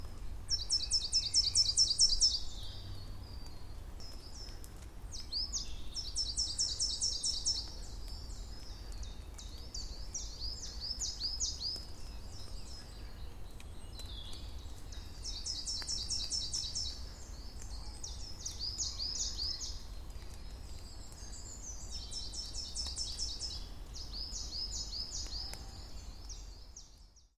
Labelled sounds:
Coal Tit (Periparus ater)
- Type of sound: song
- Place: Bangor, North Down, Northern Ireland, United Kingdom
- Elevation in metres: 60
- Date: 2014-04-14 08:30
- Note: An April recording from a moving, calling Coal Tit that was presumably vocalising either to advertise territorial rights or to attract (or maintain vocal contact with) a mate. I assume the bird was male. This individual switches from a burst consisting of one syllable (examples at beginning, at 0:06, 0:15 and 0:21) to another burst of two syllables (examples at 0:10, 0:18 and 0:24). The recording was made within mixed, mainly deciduous woodland (many Beech) where Coal Tit is a common breeding bird